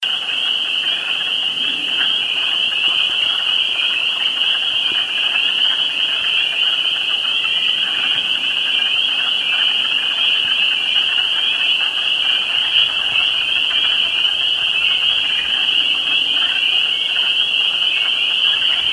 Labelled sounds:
Wood Frog (Boreorana sylvatica)
- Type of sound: advertisement call
- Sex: male
- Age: adult
- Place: Agatha A. Durland Scout Reservation, Putnam Valley, New York, United States
- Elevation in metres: 0
- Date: 2013-04-06 18:30
- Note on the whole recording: Wood Frog is the constant low clucking